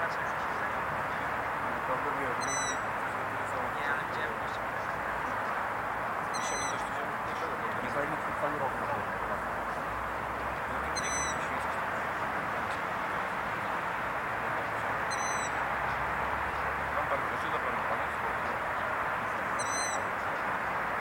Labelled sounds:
Long-eared Owl (Asio otus)
- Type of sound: call